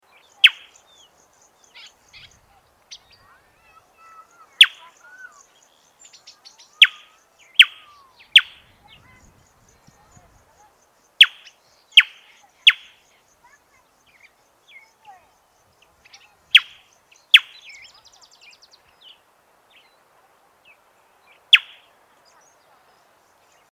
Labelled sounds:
Grey Wren-Warbler (Calamonastes simplex)
- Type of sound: call?
- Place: Filtu area, Oromia, Ethiopia
- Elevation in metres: 1400
- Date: 2015-12-18